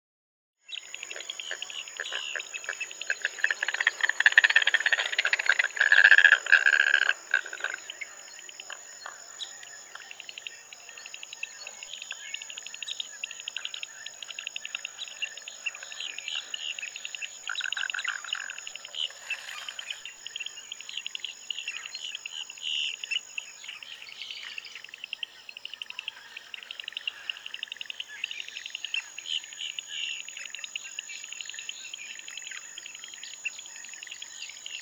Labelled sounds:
Anhinga (Anhinga anhinga)
- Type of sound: begging call, call
- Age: juvenile
- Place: Viera Wetlands, Florida, United States
- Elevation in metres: 10
- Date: 2014-04-07 08:51
- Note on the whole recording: three babies present in nest begging from adults that were both present still mostly white downy plumage, adult calls also at beginning, some frogs called